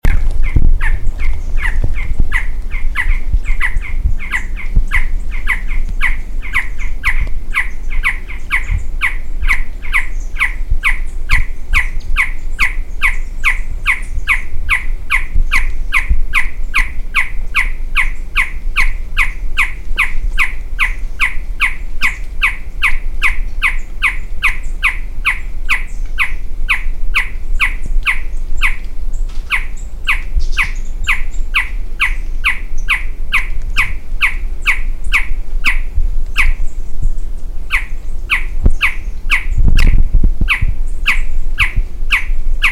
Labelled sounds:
Rufous-vented Tapaculo (Scytalopus femoralis)
- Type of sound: song
- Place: Paty trail, Huanuco, Peru
- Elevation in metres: 2200
- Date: 2006-09-27 8:00